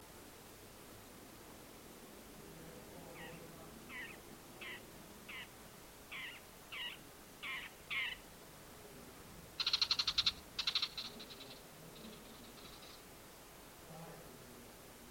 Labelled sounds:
Isabelline Shrike (Lanius isabellinus)
- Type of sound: call
- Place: Bulgan, Ömnögovi, Mongolia
- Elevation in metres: 1400
- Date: 2017-05-22 18:00